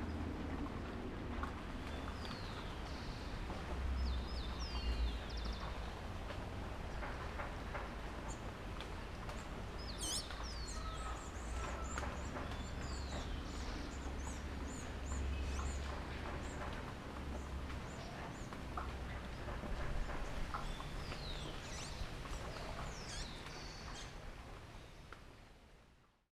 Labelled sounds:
Blue-grey Tanager (Thraupis episcopus)
- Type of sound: song